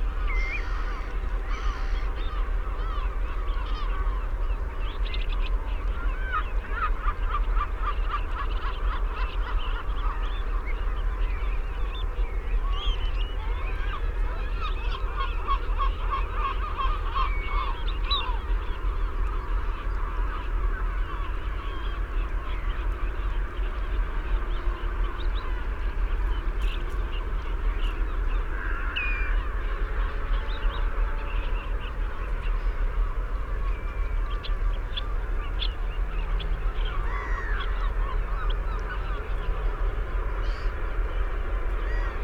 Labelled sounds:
Black-headed Gull (Chroicocephalus ridibundus)
- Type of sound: call